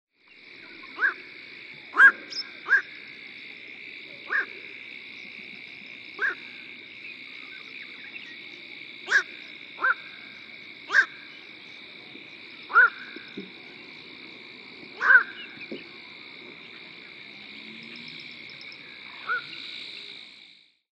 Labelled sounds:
Black-crowned Night Heron (Nycticorax nycticorax)
- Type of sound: call
- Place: Wakkerstroom area, Kwazulu-Natal, South Africa
- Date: 2014-11-05 17:00